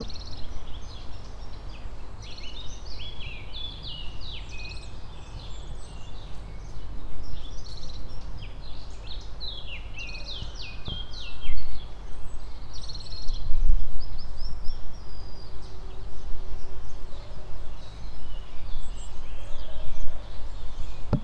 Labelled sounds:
Eurasian Blackcap (Sylvia atricapilla)
- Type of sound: song
- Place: Solar do Visconde de Vila Faia, Ponta Delgada, Açores, Portugal
- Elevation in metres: 40
- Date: 2022-03-22 08:40